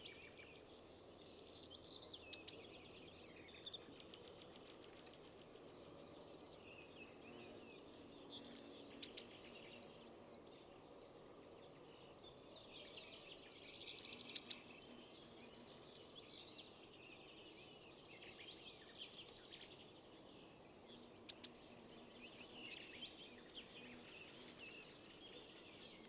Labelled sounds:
Eurasian Blue Tit (Cyanistes caeruleus)
- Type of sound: song
- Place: Arrondissement de Prades (near Arboussols), Pyrénées-Orientales, Occitanie, Marcevol, France
- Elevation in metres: 600
- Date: 2022-05-09 07:09
- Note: Tascam DR05X and Dodotroinc parabole